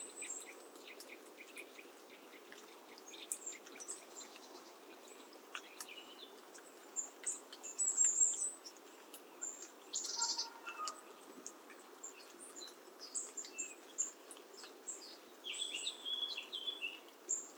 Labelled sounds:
Eurasian Nuthatch (Sitta europaea)
- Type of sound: call